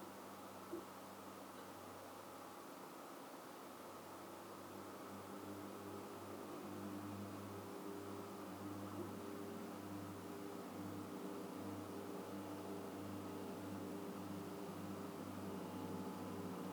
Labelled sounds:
Eurasian Bittern (Botaurus stellaris)
- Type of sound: nocturnal flight call